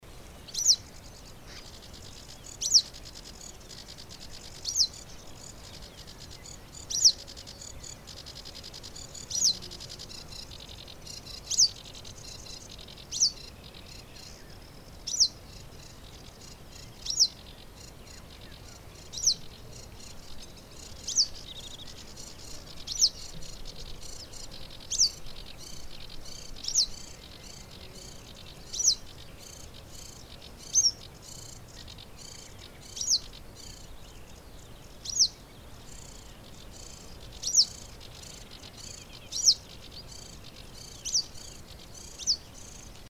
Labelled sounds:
Western Yellow Wagtail (Motacilla flava)
- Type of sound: call
- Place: Hont, Balassagyarmati, Nógrád County, Hungary
- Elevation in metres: 120
- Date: 2016-06-11 08:04